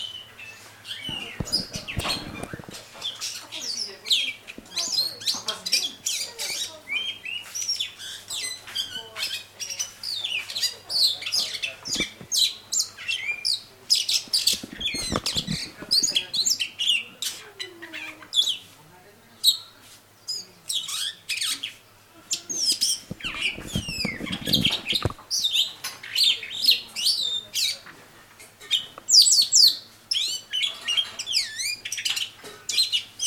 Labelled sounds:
Mocking Cliff Chat (Thamnolaea cinnamomeiventris)
- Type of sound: song
- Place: In the restaurant at Sabana Beach Resort, Lake Langano, Ethiopia
- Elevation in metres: 1600
- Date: 2019-10-27 12:30
- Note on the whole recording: Recorded with my ZOOM H5 Handy recorder. High Pass Filter applied with Audacity Having lunch at Sabana Beach Resort - Langano, Ethiopia and the bird sitting under the ceiling in the restaurant. We can hear how they work in the kitchen under the bird